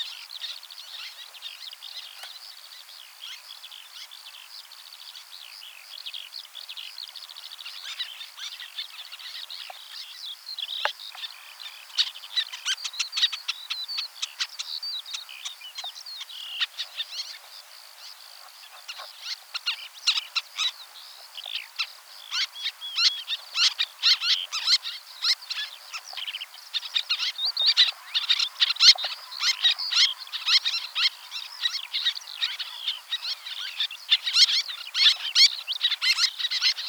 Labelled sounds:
Little Tern (Sternula albifrons)